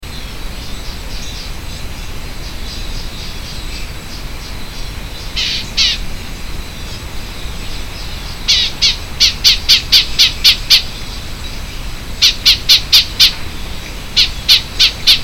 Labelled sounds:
Bell's Vireo (Vireo bellii)
- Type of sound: call
- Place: Oaxaca, Mexico
- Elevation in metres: 20
- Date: 2008-10-23 08:30
- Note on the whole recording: selva baja caducifolia